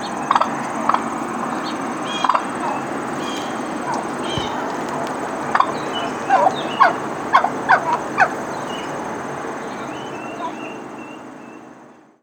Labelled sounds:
Wild Turkey (Meleagris gallopavo)